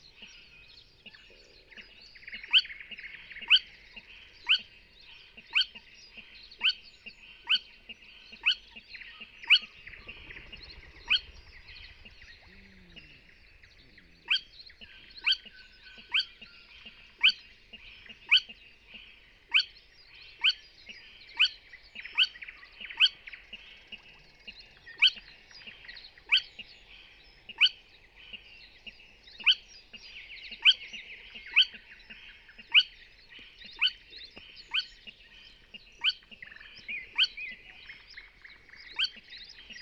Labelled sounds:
Spotted Crake (Porzana porzana)
- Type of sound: song